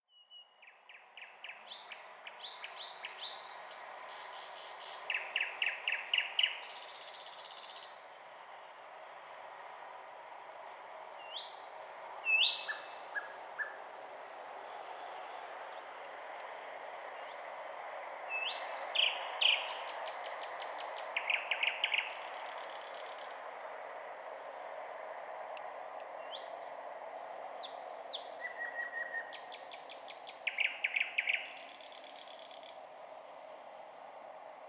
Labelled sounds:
Thrush Nightingale (Luscinia luscinia)
- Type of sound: song
- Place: Kasamark Kasamarks skola (near Kasamark), Umeå Municipality, Västerbottens län, Sweden
- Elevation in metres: 60
- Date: 2021-06-07 23:15